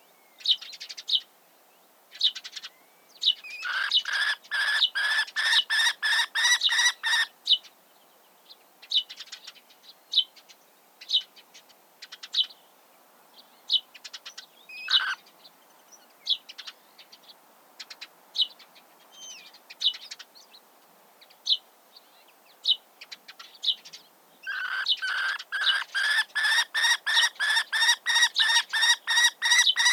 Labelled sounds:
Common Kestrel (Falco tinnunculus)